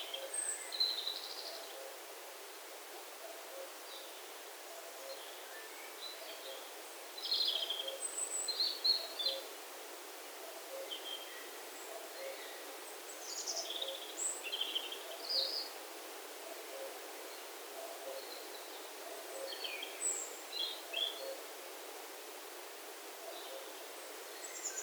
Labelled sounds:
European Robin (Erithacus rubecula)
- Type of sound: song